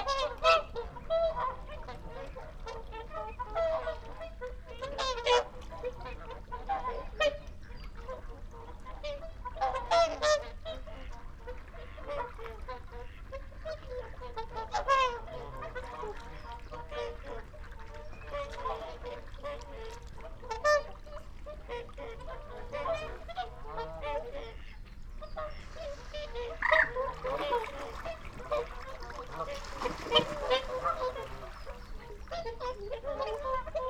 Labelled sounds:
Whooper Swan (Cygnus cygnus)